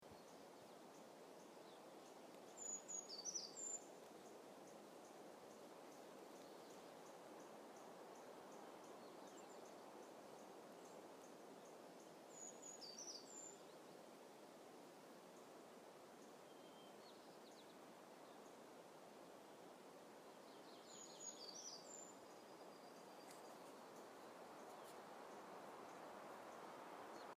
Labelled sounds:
Brown Creeper (Certhia americana)
- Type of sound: song
- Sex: male
- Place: Portola, Plumas County, California, United States
- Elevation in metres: 1700
- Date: 2015-06-26 18:00
- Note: This bird was singing from about 20ft up in a ponderosa pine in a stand of pines bordering a large meadow. I was more or less directly below the bird